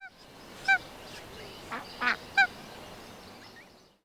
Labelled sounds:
Eurasian Coot (Fulica atra)
- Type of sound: call
- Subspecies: atra
- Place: Furnas, S.Miguel, Açores, Portugal
- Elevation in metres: 300
- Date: 2015-07-03 16:00